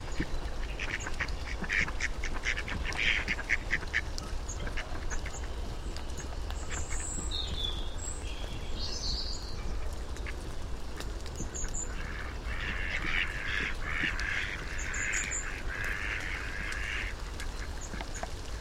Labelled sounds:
Mallard (Anas platyrhynchos)
- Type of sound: call
- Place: F44 - LA-CHAPELLE-SUR-ERDRE, La Grimaudiere, France
- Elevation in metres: 10
- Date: 2016-01-04 08:00